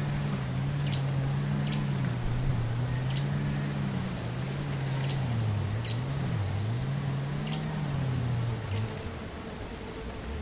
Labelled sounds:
Sooty-fronted Spinetail (Synallaxis frontalis)
- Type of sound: song